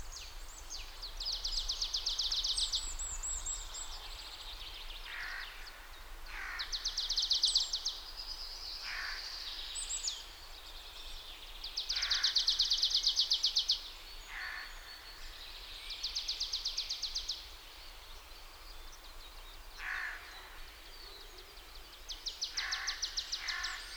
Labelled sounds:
Marsh Tit (Poecile palustris)